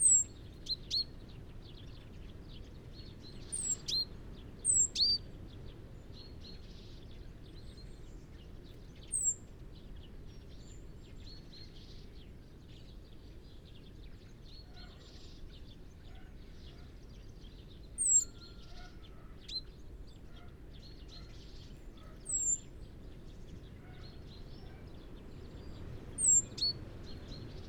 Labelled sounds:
Coal Tit (Periparus ater)
- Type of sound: call